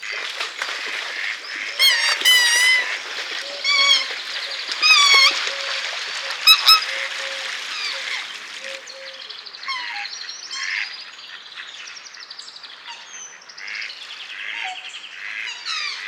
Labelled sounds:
Black Swan (Cygnus atratus)
- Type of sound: flight call
- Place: La Celle-les-Bordes, Yvelines, Île-de-France, France
- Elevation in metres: 130
- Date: 2020-01-25 13:00